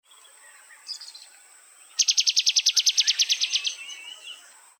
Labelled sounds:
Carruthers's Cisticola (Cisticola carruthersi)
- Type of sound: song
- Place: Queen Elizabeth National Park, Bushenyi, Western Region, Uganda
- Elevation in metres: 950
- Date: 2015-03-03 06:29